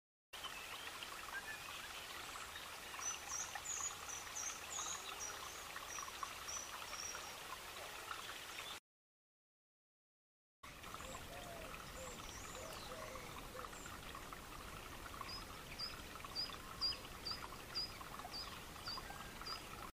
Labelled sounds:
Short-toed Treecreeper (Certhia brachydactyla)
- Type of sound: call
- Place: arroyo algarbe, hinojos, huelva, andalucía, Spain
- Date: 2015-12-10
- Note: Un par de llamadas recogidas en unas horas de grabación. Este lugar es un rico mosaico de ecosistemas cuyo cordón umbilical es un cauce de arroyo ahora seco por la falta de lluvias que hemos tenido este otoño. Hay alguna alameda con árboles de sorprendente tamaño, carrizal y tarajal, pero la mayor parte de la vegetación de las orillas ha desaparecido por la acción de los agricultores. Más allá hay una serie de eriales, viñedos, cercados de ganado, pinares, y restos de bosques de quercíneas. Las grabaciones han sido realizadas en un pequeño cauce afluente del arroyo principal que debe tener un manantial por lo cual es el único lugar que ofrece agua disponible en una gran distancia. Por este motivo hay allí montones de pajarillos que por la tarde se congregan para bañarse y beber. Otro motivo es que la vegetación riparia formada por un denso zarzal y zonas de carrizo se ha respetado